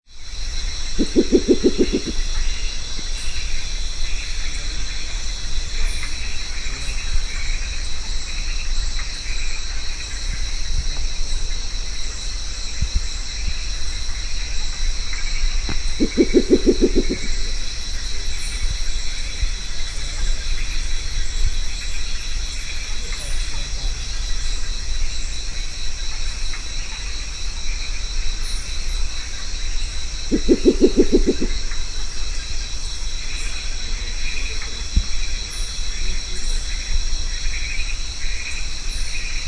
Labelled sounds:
Spectacled Owl (Pulsatrix perspicillata)
- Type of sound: song
- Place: Tipishca Lodge, Madre de Dios, Peru
- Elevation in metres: 200
- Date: 2010-10-31 21:10